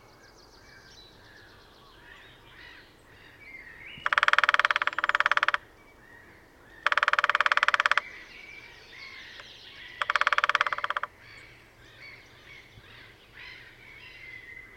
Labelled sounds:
Lesser Spotted Woodpecker (Dryobates minor)